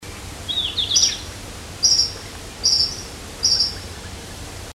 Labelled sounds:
Common Tody-Flycatcher (Todirostrum cinereum)
- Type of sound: song
- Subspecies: cinereum
- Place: Laguna de Pedro Palo, Tena, Cundinamarca, Colombia
- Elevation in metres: 2200
- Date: 2000-03-18 14:38